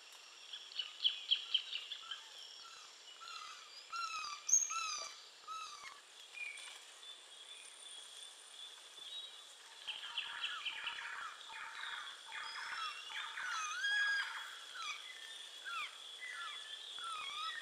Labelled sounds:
Guira Cuckoo (Guira guira)